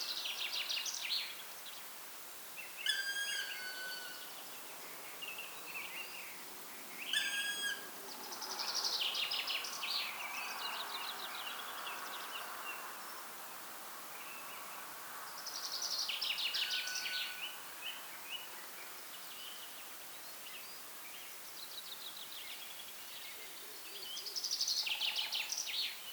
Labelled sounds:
Black Woodpecker (Dryocopus martius)